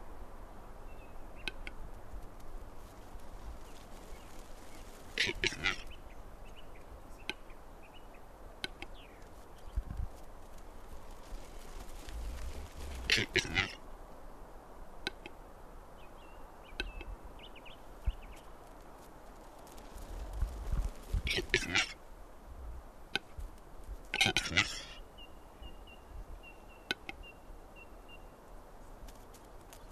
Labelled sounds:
Western Capercaillie (Tetrao urogallus)
- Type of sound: call